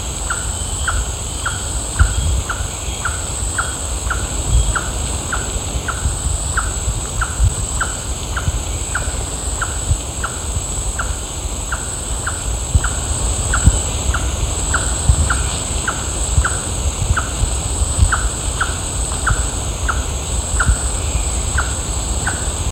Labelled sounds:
White-tailed Trogon (Trogon chionurus)
- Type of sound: call